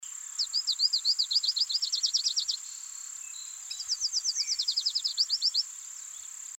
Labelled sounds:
Lucy's Warbler (Leiothlypis luciae)
- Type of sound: song
- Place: Lake Patagonia, Santa Cruz County, Arizona, United States
- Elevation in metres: 1200
- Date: 2016-08-20 06:30